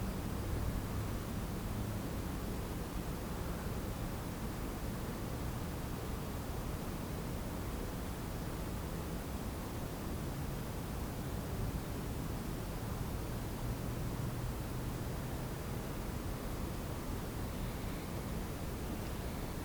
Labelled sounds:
Western Barn Owl (Tyto alba)